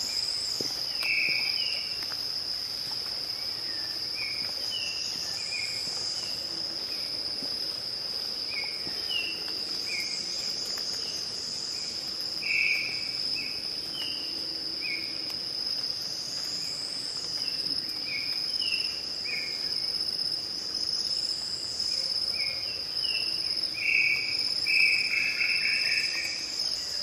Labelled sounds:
Brown Tinamou (Crypturellus obsoletus)
- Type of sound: song
- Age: adult
- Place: PN Iguacu, Parana state, Brazil
- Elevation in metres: 220
- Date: 2023-11-22 5:33
- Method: in the hand